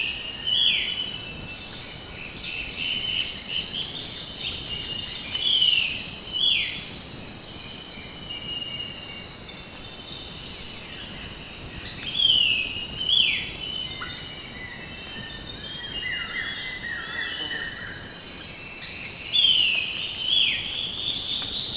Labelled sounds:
Ringed Antpipit (Corythopis torquatus)
- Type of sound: song